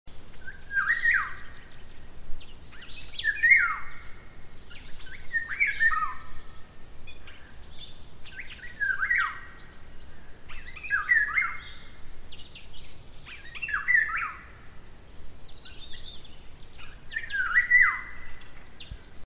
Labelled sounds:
Eurasian Golden Oriole (Oriolus oriolus)
- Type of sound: song
- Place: Konnunsuo, Lappeenranta, South Karelia, Finland
- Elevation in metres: 50
- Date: 2012-07-21